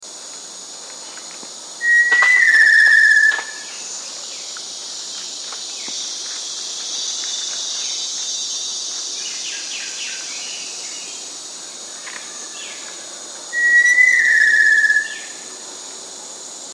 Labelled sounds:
Little Tinamou (Crypturellus soui)
- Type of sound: song
- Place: Golfito, Puntarenas, Costa Rica
- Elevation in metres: 70
- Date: 2012-08-15 14:00